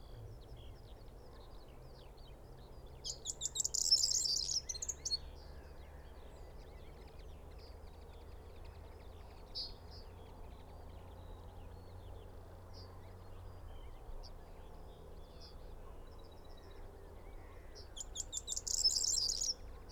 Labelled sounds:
Corn Bunting (Emberiza calandra)